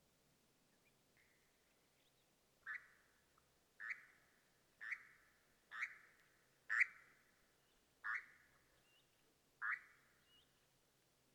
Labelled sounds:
European Nightjar (Caprimulgus europaeus)